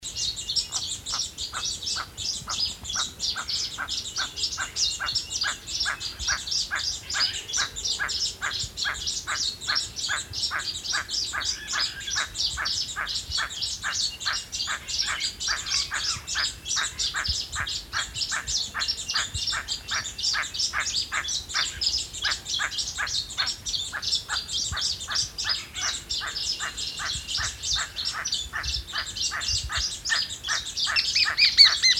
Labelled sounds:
White-throated Toucanet (Aulacorhynchus albivitta)
- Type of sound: song
- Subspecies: lautus
- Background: Synallaxis fuscorufa (song), Psittacara wagleri (calls), Myiothlypis basilica (song)
- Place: Magdalena: San Lorenzo ridge, Sierra Nevada de Santa Marta, Colombia
- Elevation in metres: 2580
- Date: 2007-02-04 06:25
- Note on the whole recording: Humid forest. Krabbe (2008) cut 2. Tape reference: B 288-314